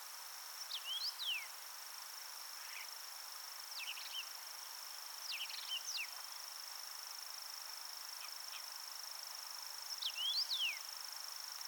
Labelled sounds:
Common Rosefinch (Carpodacus erythrinus)
- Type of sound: song
- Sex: male
- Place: Rosswiesen, Aigen im Ennstal, Steiermark, Austria
- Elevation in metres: 650
- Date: 2022-05-26 05:00